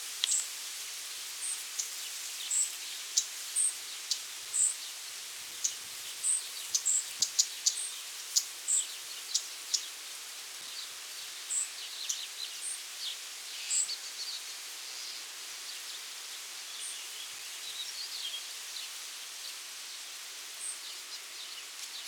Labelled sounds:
Mediterranean Flycatcher (Muscicapa tyrrhenica)
- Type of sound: alarm call
- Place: Arrondissement de Bastia (near Lucciana), Haute-Corse, Corsica, France
- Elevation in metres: 0
- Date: 2022-06-27 10:00